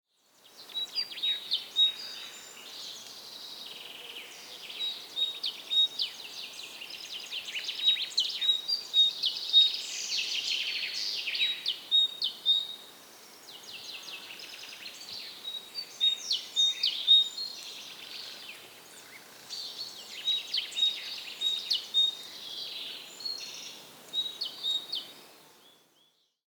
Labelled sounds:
Great Tit (Parus major)
- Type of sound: song
- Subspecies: intermedius
- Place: Darkesh, Maneh Va Samalqan, North Khorasan Province, Iran
- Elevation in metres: 1600
- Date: 2022-04-29 11:30